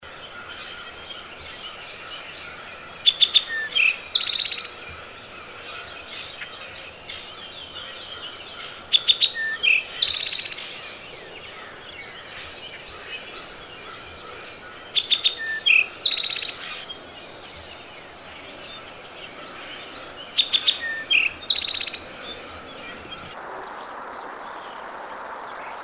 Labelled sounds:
Eastern Towhee (Pipilo erythrophthalmus)
- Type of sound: song
- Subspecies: erythrophthalmus
- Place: Cove Park, Knoxville, Tenneessee, United States
- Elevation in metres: 100
- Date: 2009-04-12